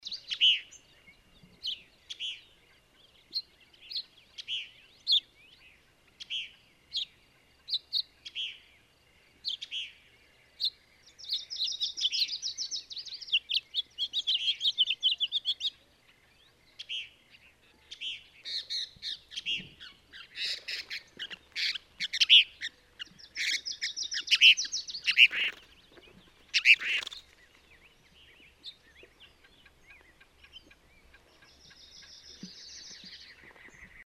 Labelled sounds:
Cassin's Kingbird (Tyrannus vociferans)
- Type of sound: call
- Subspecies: vociferans
- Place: Portal, Arizona, United States
- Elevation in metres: 1400
- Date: 2015-06-09 05:19
- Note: calling, then (after 0:18) a short display flight, level with rocking motion and rowing wingbeats; not the longest or most involved display flight I have seen, but the most complete recording of one by me; the last two parts (after 0:25) include what I take to be a mechanical sound to the second half of each part, perhaps produced by the wings?